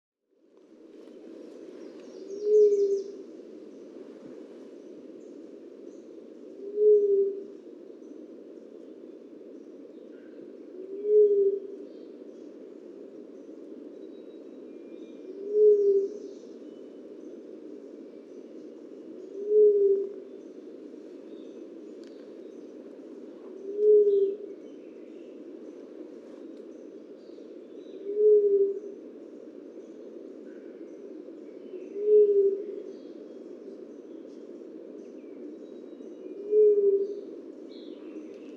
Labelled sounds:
Chiriqui Quail-Dove (Zentrygon chiriquensis)
- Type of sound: song
- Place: Finca Lerida, Panama
- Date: 2015-03-04 09:00